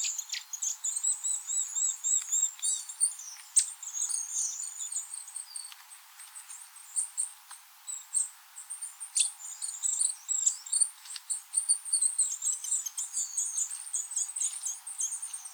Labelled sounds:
Eurasian Nuthatch (Sitta europaea)